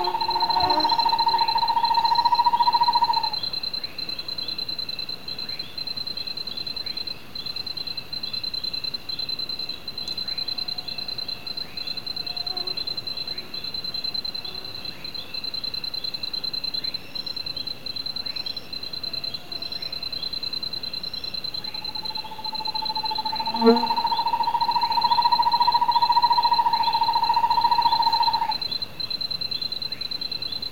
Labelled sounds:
Buff-fronted Owl (Aegolius harrisii)
- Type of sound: song